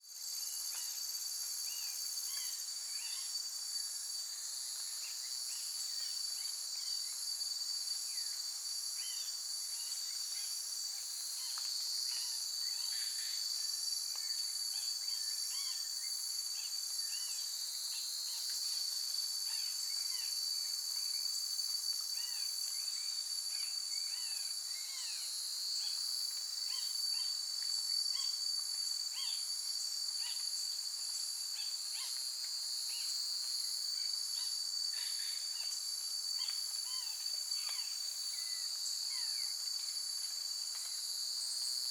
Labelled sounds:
Raffles's Malkoha (Rhinortha chlorophaea)
- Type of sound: call, subsong
- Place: Johor, Panti Forest Reserve, Bunker Trail, Malaysia
- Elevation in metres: 10
- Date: 2022-07-24 10:00